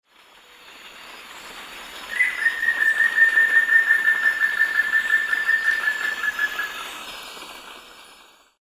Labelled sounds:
Black-headed Antthrush (Formicarius nigricapillus)
- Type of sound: alarm call
- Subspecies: destructus
- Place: Esmeraldas: Playa de Oro, village and vicinity, Río Santiago, Ecuador
- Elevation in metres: 80
- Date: 1997-06-25